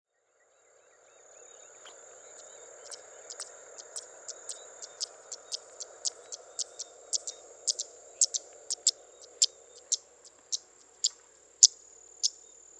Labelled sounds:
Madagascar Cisticola (Cisticola cherina)
- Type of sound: song
- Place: Isalo National Park, Isalo, Madagascar
- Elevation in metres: 800
- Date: 2015-11-03 05:45